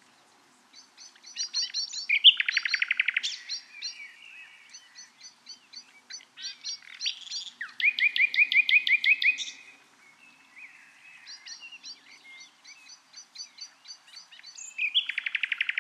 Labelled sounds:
Common Nightingale (Luscinia megarhynchos)
- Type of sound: song